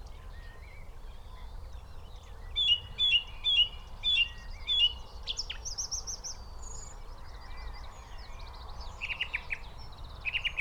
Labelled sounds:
Song Thrush (Turdus philomelos)
- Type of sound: song